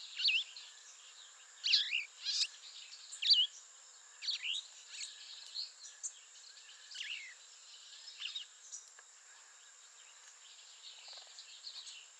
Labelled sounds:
Cassin's Vireo (Vireo cassinii)